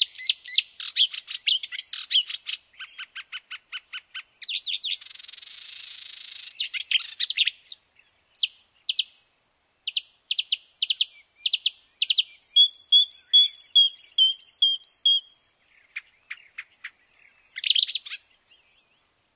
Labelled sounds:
Marsh Warbler (Acrocephalus palustris)